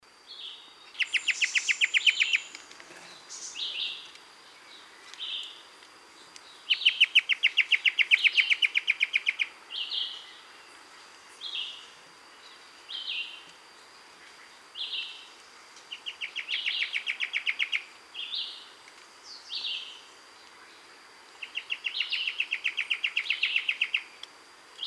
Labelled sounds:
Black-hooded Antwren (Formicivora erythronotos)
- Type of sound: call, song
- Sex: female, male
- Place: 6km north of Perequê, RJ, Brazil
- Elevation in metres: 20
- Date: 2001-09-10 09:18
- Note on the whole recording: Overgrown abandoned banana plantation in humid forest - song by male (recorded earlier in XC319864) and call by, probably, female